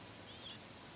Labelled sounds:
Trumpeter Finch (Bucanetes githagineus)
- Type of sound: flight call, nocturnal flight call
- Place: Province de Boulemane, Fès-Meknès, Morocco
- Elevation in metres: 950
- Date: 2020-05-12 00:55